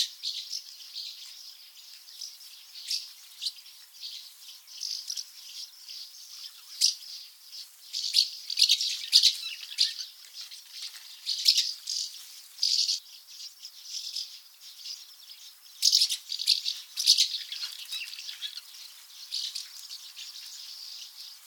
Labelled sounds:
Common House Martin (Delichon urbicum)